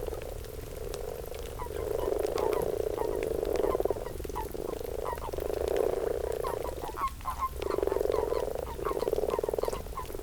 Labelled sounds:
Common Frog (Rana temporaria)
- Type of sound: advertisement call